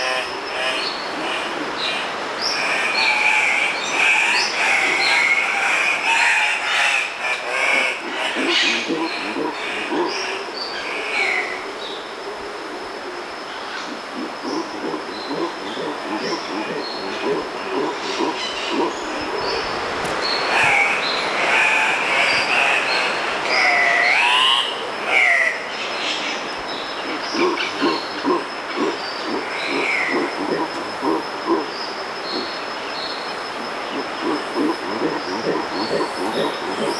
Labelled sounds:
Andean Cock-of-the-rock (Rupicola peruvianus)
- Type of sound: song, lek
- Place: Alto Bonito, Cañón del río Barbas, Vereda Cruces, Filandia, Quindío, Colombia
- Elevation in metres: 1850
- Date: 2009-03-14 17:50